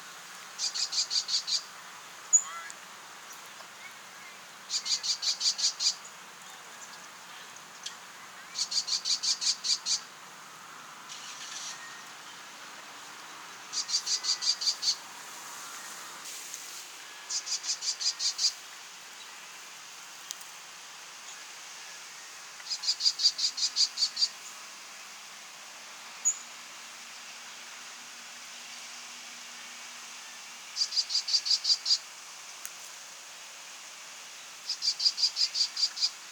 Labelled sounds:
Black-tailed Gnatcatcher (Polioptila melanura)
- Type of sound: song
- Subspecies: lucida
- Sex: male
- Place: Lake Havasu City, Mohave County, Arizona, United States
- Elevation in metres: 140
- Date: 2016-06-03 13:00
- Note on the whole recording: Unusual song from a male Black-tailed Gnatcatcher - more musical than I've ever heard before - in fact I didn't recognize the song until I saw the bird. It was foraging in a mesquite with a flock of migrants. Still had some black on the cap, molting its tail. This was Labor Day weekend at a popular lakeside park so there is a lot of background noise (people, boats, cars). I changed the gain level between the 4th and 5th song, so that interval is shortened and there is an audible break in the recording. Used a strong high pass filter. Recorded on the Rode app for iPhone